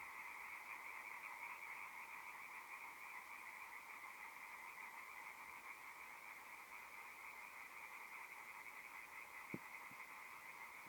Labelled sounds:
Spotted Crake (Porzana porzana)
- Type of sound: song